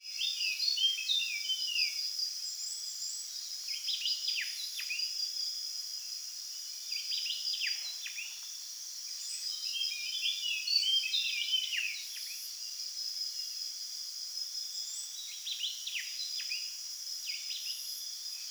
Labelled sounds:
Yellow-ringed White-eye (Heleia wallacei)
- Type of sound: song
- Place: Km 70, Lewa-Waikabubak Hwy, Sumba, Indonesia
- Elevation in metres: 500
- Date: 2016-04-21 07:30